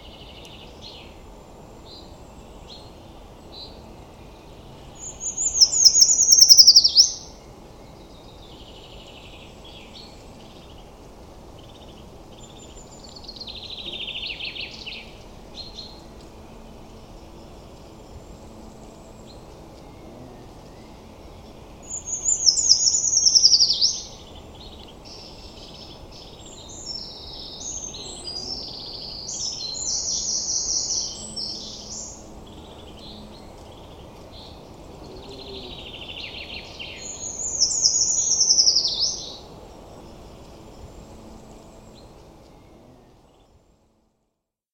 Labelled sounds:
Eurasian Treecreeper (Certhia familiaris)
- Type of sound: song